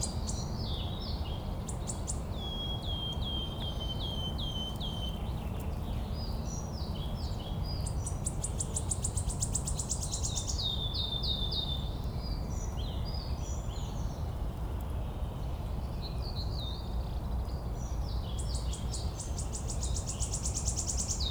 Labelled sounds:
Wood Warbler (Phylloscopus sibilatrix)
- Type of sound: song